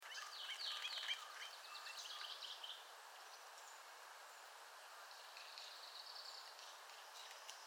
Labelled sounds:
Hepatic Tanager (Piranga hepatica)
- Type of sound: call
- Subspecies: hepatica
- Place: Reserva de la Chara Pinta (Tufted Jay Preserve), Sinaloa, Mexico
- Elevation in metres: 2100
- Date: 2019-04-20 15:09
- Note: soft flight notes of male